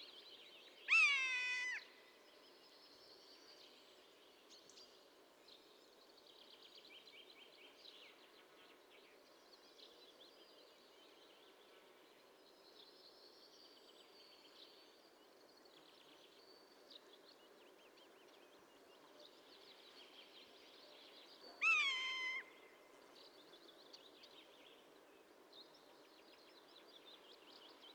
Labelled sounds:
Common Buzzard (Buteo buteo)